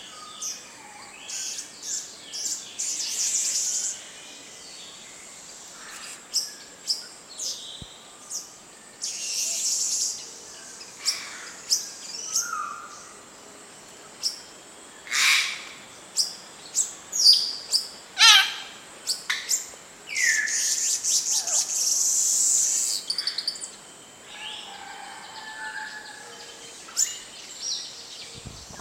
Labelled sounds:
Principe Weaver (Ploceus princeps)
- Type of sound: song